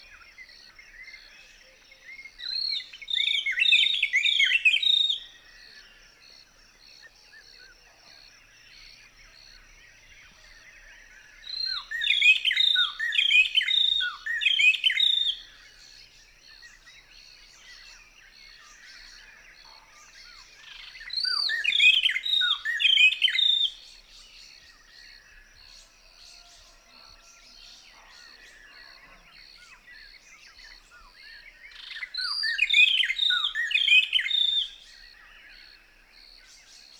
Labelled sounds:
White-browed Robin-Chat (Cossypha heuglini)
- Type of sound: song
- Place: Maasai Education Centre, Narok County, Kenya
- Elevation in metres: 1900
- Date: 2017-03-25 06:30
- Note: Recorded using Sennheiser ME66 and Sony PCM-M10. No editing of file